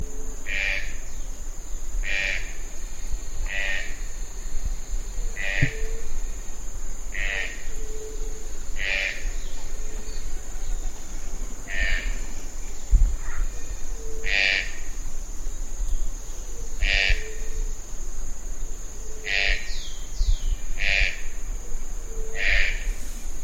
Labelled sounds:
Green-billed Toucan (Ramphastos dicolorus)
- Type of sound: call
- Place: Estação Ecológica Mata Preta, Abelardo Luz, Santa Catarina, Brazil
- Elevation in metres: 950
- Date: 2014-02-03 10:30